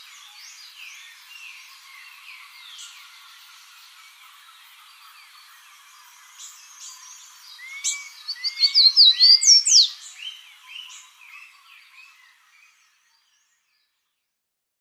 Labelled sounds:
Golden-crowned Warbler (Basileuterus culicivorus)
- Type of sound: song